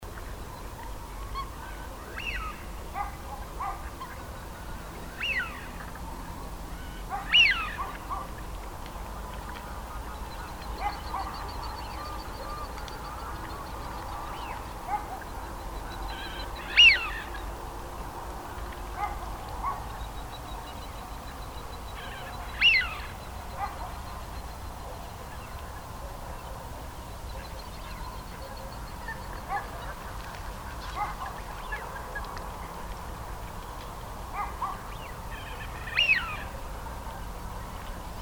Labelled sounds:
Eurasian Wigeon (Mareca penelope)
- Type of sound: call, flight call
- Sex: female, male
- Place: Modlin - Estuary of Narew and Wkra Rivers, Poland
- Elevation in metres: 70
- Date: 2011-03-12 18:40